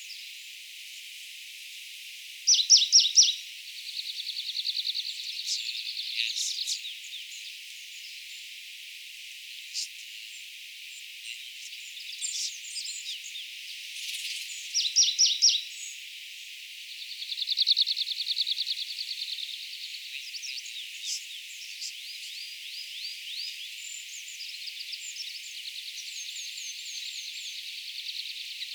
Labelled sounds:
Dusky Warbler (Phylloscopus fuscatus)
- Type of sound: song